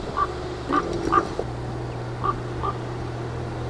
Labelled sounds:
Northern Raven (Corvus corax)
- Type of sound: flight call
- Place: Égat, Pyrénées-Orientales, Occitanie, France
- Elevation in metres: 1800
- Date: 2021-01-31 14:00